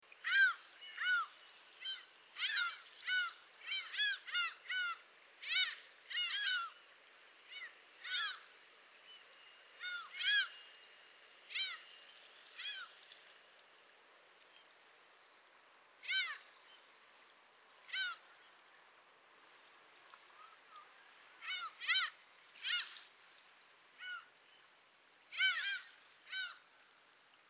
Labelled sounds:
Black-tailed Gull (Larus crassirostris)
- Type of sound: call
- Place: Shanghai, Shanghai Shi, Haiwan Town, China
- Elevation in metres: 0
- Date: 2018-04-22 12:30